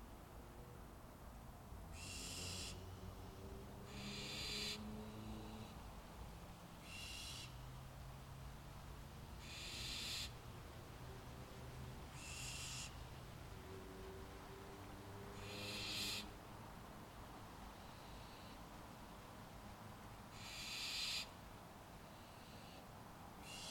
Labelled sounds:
Western Barn Owl (Tyto alba)